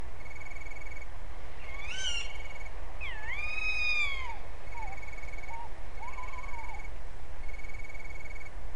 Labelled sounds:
Tawny Owl (Strix aluco)
- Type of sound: song
- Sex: female, male
- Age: adult
- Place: Carolles, Manche, Normandie, France
- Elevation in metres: 60
- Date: 2022-09-22 00:05